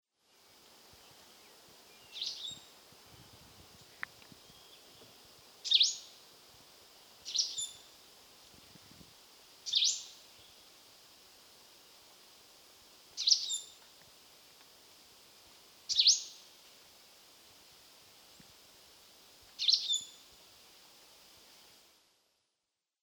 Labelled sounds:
Yellow-winged Vireo (Vireo carmioli)
- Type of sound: song
- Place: Savegre Mountain Lodge, Savegre Valley, San José, Costa Rica
- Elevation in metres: 2400
- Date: 2010-03-24 11:55